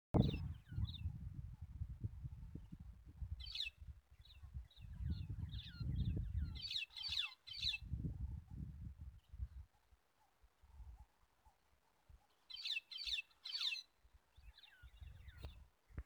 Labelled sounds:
White-headed Buffalo Weaver (Dinemellia dinemelli)
- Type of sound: call
- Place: oljoro arusha, Tanzania
- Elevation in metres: 1000
- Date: 2017-07-08 10:25